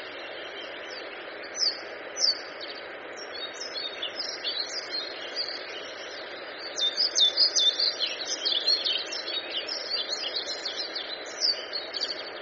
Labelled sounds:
European Pied Flycatcher (Ficedula hypoleuca)
- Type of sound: song